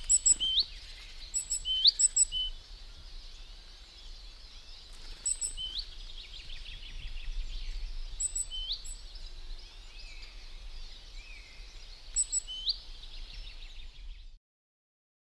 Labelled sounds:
Great Tit (Parus major)
- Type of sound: call